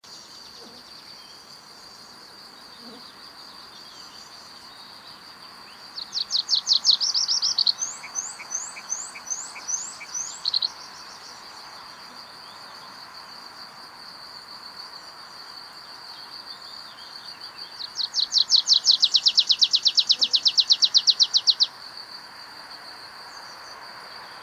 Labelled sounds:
Tree Pipit (Anthus trivialis)
- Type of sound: song
- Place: Wahner Heide, Hühnerbruch, Germany
- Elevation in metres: 110
- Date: 2019-06-02 09:48